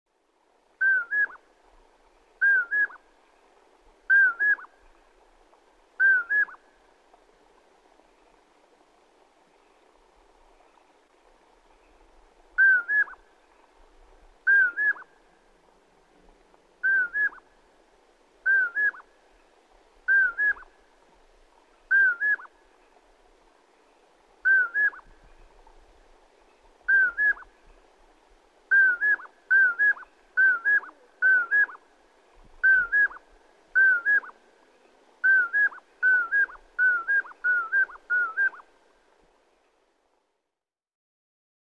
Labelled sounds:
Common Poorwill (Phalaenoptilus nuttallii)
- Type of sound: song
- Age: adult
- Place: Okanagan-Similkameen A (near Osoyoos), Okanagan-Similkameen, British Columbia, Canada
- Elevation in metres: 850
- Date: 1982-06-09 20:00